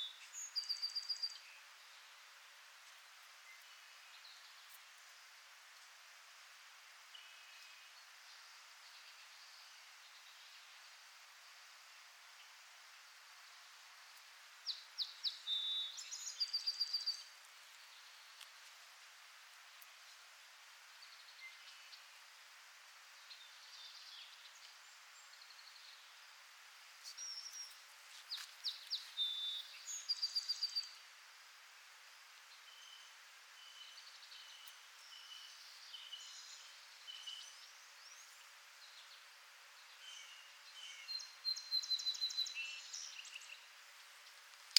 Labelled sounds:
Song Sparrow (Melospiza melodia)
- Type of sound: song